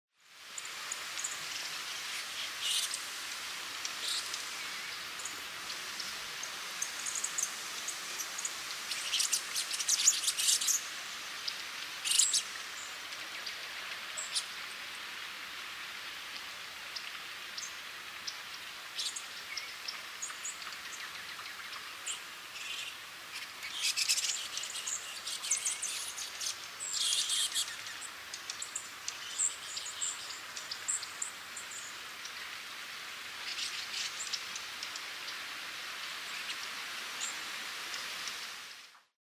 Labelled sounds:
Chipping Sparrow (Spizella passerina)
- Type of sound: call
- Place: Branched Oak SRA, Lancaster County, Nebraska, United States
- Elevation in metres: 400
- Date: 2014-10-10 10:48
- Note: flock in park with scattered trees and grass they were frequently making the interaction calls as they moved through the trees